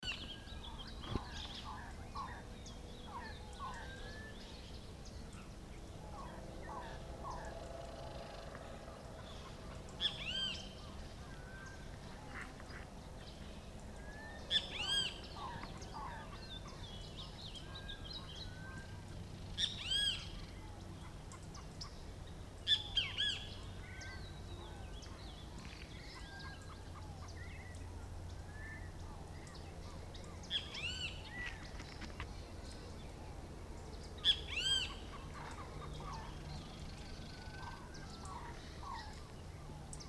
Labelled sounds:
Lesser Ground Cuckoo (Morococcyx erythropygus)
- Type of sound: call
- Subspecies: erythropygus
- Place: La Venta del Sur, Francisco Morazán, Honduras
- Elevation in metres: 750
- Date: 2016-04-02 06:30